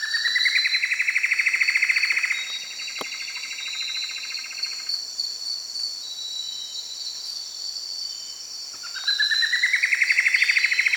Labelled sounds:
Plumbeous Antbird (Myrmelastes hyperythrus)
- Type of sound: call
- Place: Pañacocha (near El Retiro), Shushufindi, Sucumbíos, Ecuador
- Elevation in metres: 220
- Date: 2023-06-28 06:00